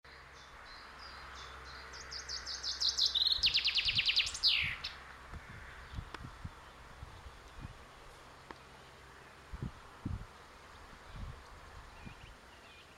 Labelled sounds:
Common Chaffinch (Fringilla coelebs)
- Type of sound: song
- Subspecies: coelebs
- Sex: male
- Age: adult
- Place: Toky, Pidvolochys'kyi district, Ternopil's'ka oblast, Ukraine
- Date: 2021-05-02 18:26